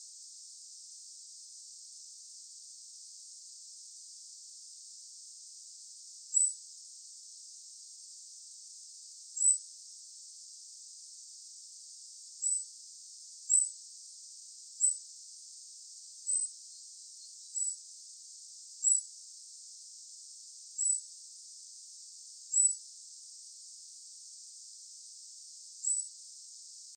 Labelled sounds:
Goldcrest (Regulus regulus)
- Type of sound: call